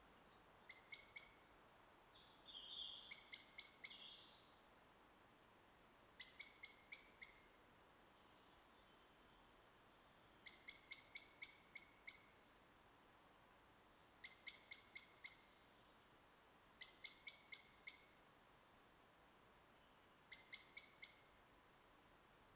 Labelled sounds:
Common Blackbird (Turdus merula)
- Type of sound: call